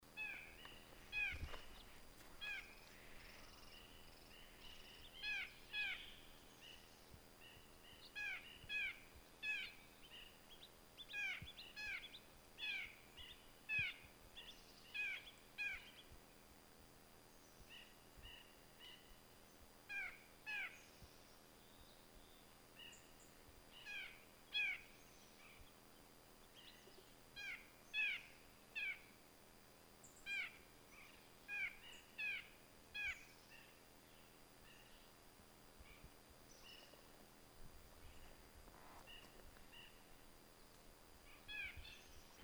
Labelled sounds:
White-breasted Nuthatch (Sitta carolinensis)
- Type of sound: call
- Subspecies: alexandrae
- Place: La Corona Arriba, Sierra San Pedro Martir, Baja California, Mexico
- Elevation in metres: 2400
- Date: 2010-09-25
- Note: 2nd cut